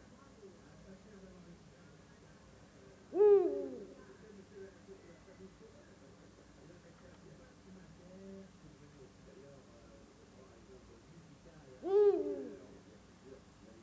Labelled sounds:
Eurasian Eagle-Owl (Bubo bubo)
- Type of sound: song